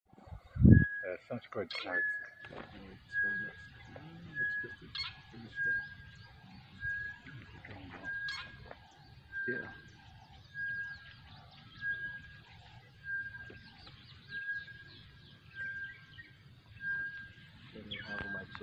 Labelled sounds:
Tropical Boubou (Laniarius major)
- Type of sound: whistle
- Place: Agakhan university, Arusha, Tanzania
- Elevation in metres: 1400
- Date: 2020-10-24 7:41